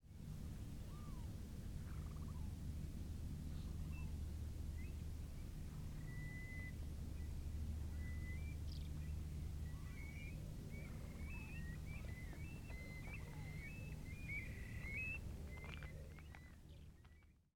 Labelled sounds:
Black-bellied Sandgrouse (Pterocles orientalis)
- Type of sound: call, flight call
- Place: Campo de Belchite (near Codo), Zaragoza, Aragon, Spain
- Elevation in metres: 260
- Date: 2022-07-20 07:47